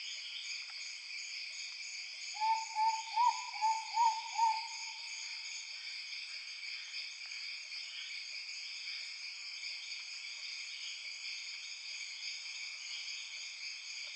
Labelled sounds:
Spotted Antpitta (Hylopezus macularius)
- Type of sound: song
- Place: French Guiana Km12, Piste de la Crique Dardanelles, Mana, French Guiana
- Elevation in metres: 72
- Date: 2012-12-25 18:07